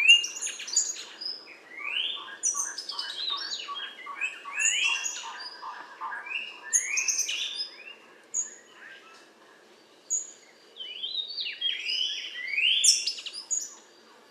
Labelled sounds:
Cinnamon-bellied Saltator (Saltator grandis)
- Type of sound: duet